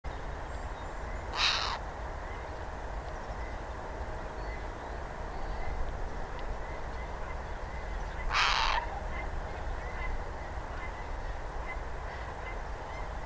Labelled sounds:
Black-winged Kite (Elanus caeruleus)
- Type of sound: call, flight call
- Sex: female, male
- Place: espartinas, sevilla, andalucía, Spain
- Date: 2017-01-13